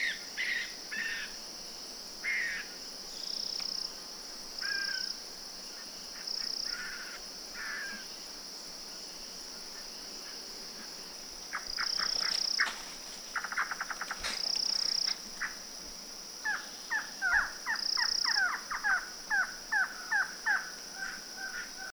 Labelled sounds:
Northern Slaty Antshrike (Thamnophilus punctatus)